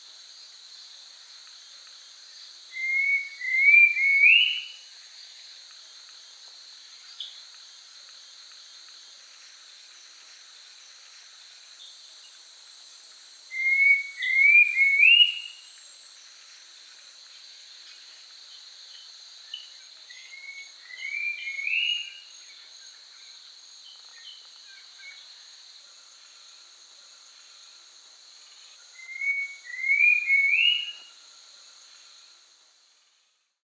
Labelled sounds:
Fraser's Rufous Thrush (Stizorhina fraseri)
- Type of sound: song